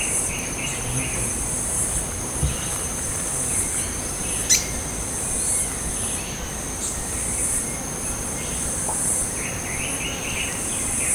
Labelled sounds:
White-throated Spadebill (Platyrinchus mystaceus)
- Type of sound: call